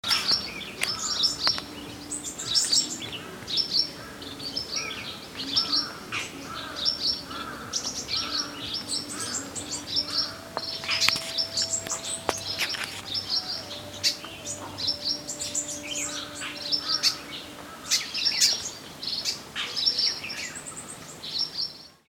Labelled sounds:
Van Hasselt's Sunbird (Leptocoma brasiliana)
- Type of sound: alarm call, call
- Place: Karimganj, Assam, India
- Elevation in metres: 50
- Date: 2019-01-17 08:25